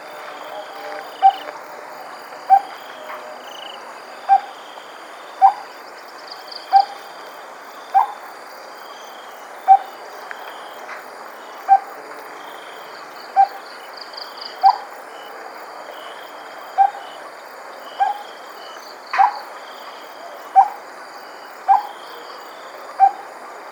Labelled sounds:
Coppersmith Barbet (Psilopogon haemacephalus)
- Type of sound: call